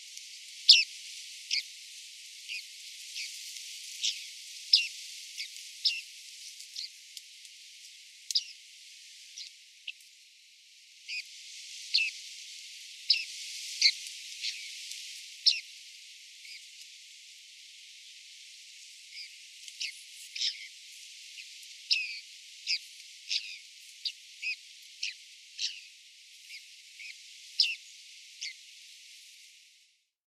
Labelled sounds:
Bearded Reedling (Panurus biarmicus)